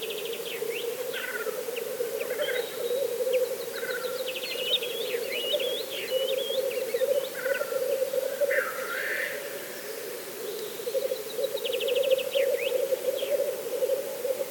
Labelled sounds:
Black Grouse (Lyrurus tetrix)
- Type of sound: song